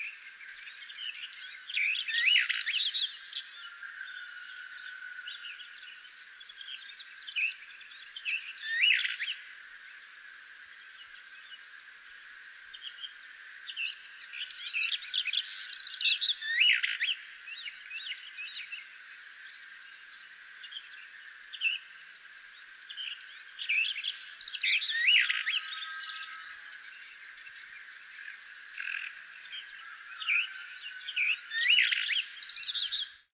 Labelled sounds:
Highland Elaenia (Elaenia obscura)
- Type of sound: dawn song